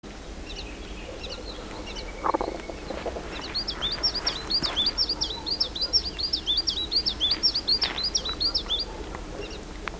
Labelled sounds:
Common Chiffchaff (Phylloscopus collybita)
- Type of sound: call
- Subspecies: tristis
- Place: Khonuu, Momskiy Natsional'nyy Ulus, Respublika Sakha (Yakutiya), Russian Federation
- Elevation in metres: 200
- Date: 2021-06-04 23:30